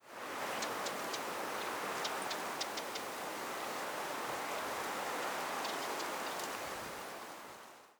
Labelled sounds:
Tristram's Warbler (Curruca deserticola)
- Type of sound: call
- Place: Mdhila, Gouvernorat de Gafsa, Tunisia
- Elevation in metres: 160
- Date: 2016-02-09 17:45